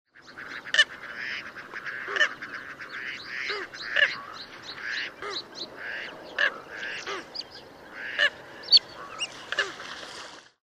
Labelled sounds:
Red-knobbed Coot (Fulica cristata)
- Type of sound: call
- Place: Ladysmith area, Kwazulu-Natal, South Africa
- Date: 2014-10-26 17:00